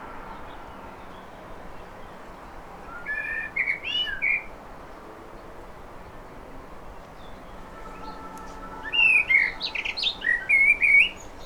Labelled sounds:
Common Blackbird (Turdus merula)
- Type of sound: song
- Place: Arrondissement de Poitiers (near Poitiers), Vienne, Nouvelle-Aquitaine, France
- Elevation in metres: 110
- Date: 2023-04-19 18:30